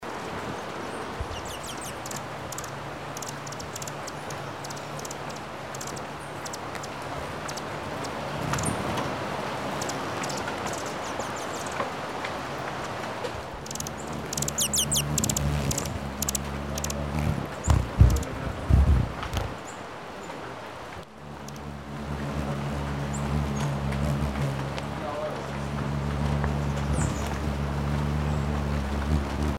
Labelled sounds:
Purple-throated Woodstar (Philodice mitchellii)
- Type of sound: call
- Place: Mindo Loma, Pichincha, Ecuador
- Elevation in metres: 1600
- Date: 2010-02-12 13:10
- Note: Natural vocalizations from two females at feeder. Rain. Photo: